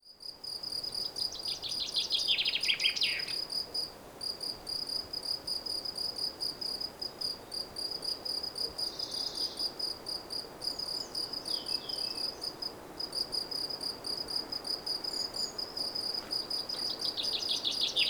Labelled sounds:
Common Chaffinch (Fringilla coelebs)
- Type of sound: song
- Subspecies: coelebs
- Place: Marnaves, Tarn, Occitanie, France
- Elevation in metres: 360
- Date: 2017-04-16 16:30
- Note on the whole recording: Also Gryllus campestris cricket in the background